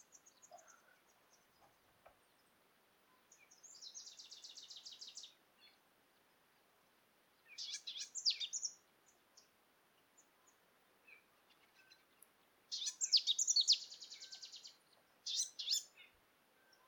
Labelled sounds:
Variable Sunbird (Cinnyris venustus)
- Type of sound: song